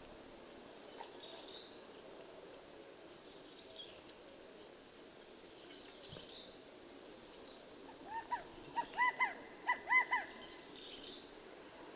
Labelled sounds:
California Quail (Callipepla californica)